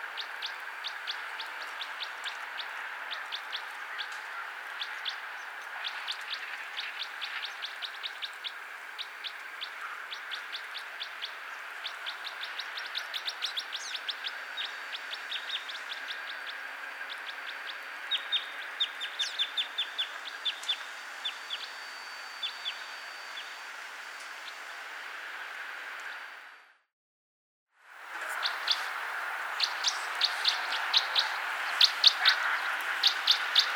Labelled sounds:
Red Crossbill (Loxia curvirostra)
- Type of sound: call